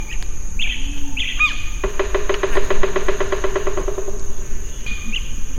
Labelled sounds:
White-bellied Woodpecker (Dryocopus javensis)
- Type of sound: call
- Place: Khotigao, Uttara Kannada, Goa, India
- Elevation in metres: 110
- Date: 2009-03-08 10:50